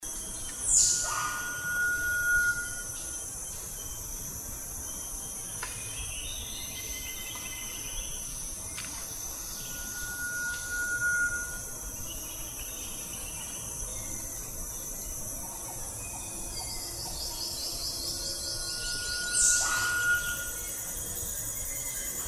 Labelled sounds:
Rail-babbler (Eupetes macrocerus)
- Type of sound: song
- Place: Taman Negara, Pahang, Malaysia
- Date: 2010-06-12 12:15
- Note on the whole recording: A bird walking on forest close by on forest floor along the Jenut Muda trail, marker JM8 (also seen), also crossing the trail